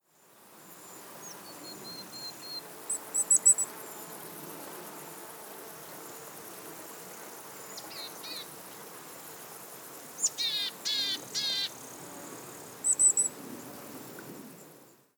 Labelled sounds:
Willow Tit (Poecile montanus)
- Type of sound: call
- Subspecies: montanus
- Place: Saint-Julien-en-Beauchêne, Hautes-Alpes, Provence-Alpes-Côte d'Azur, France
- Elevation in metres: 1700
- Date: 2015-07-18 10:30
- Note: High-pass filter (750Hz, 6dB)